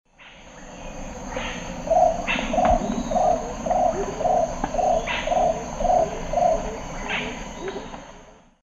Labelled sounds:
Scarlet-crowned Barbet (Capito aurovirens)
- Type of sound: song
- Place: Sucumbíos: 'Sacha Lodge', n bank Río Napo, Ecuador
- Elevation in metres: 220